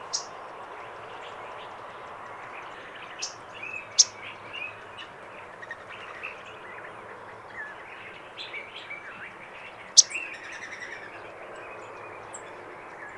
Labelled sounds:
Audubon's Warbler (Setophaga auduboni)
- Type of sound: call
- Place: Hereford, Cochise County, Arizona, United States
- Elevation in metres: 1500
- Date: 2020-01-22 07:00